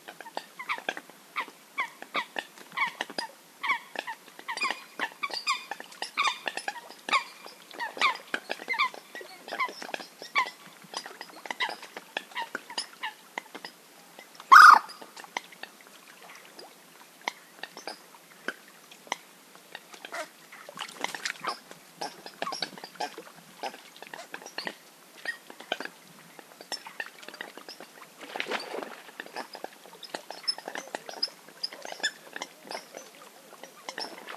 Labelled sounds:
Eurasian Coot (Fulica atra)
- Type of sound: call